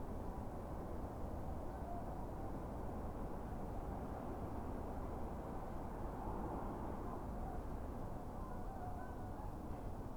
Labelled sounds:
Whooper Swan (Cygnus cygnus)
- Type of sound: nocturnal flight call
- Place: Great Britain (near Huddersfield), West Yorkshire, England, United Kingdom
- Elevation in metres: 150
- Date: 2022-03-20 01:02